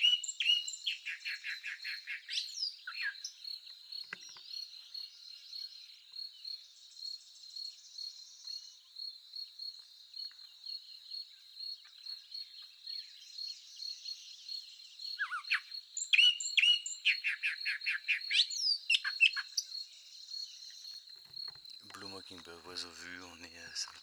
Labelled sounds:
Blue Mockingbird (Melanotis caerulescens)